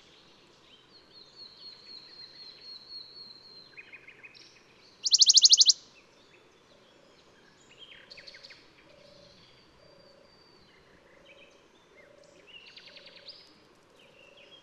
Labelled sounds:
Western Bonelli's Warbler (Phylloscopus bonelli)
- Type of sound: song